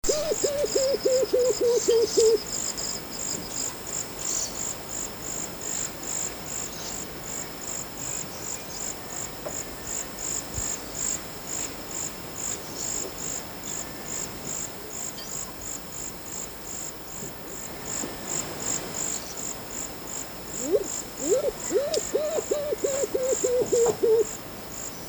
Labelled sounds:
Island Imperial Pigeon (Ducula pistrinaria)
- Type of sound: song
- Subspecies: pistrinaria
- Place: Iriri to summit, Kolombangara, Solomon Islands
- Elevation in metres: 700